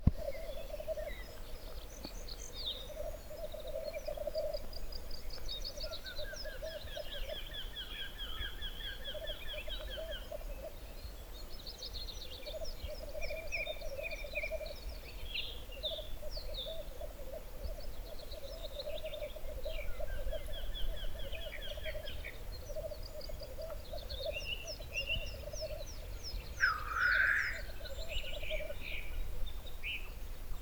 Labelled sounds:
Black Grouse (Lyrurus tetrix)
- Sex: male
- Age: adult
- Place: Uppsala, Uppsala län, Sweden
- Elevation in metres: 60
- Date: 2022-04-30 08:00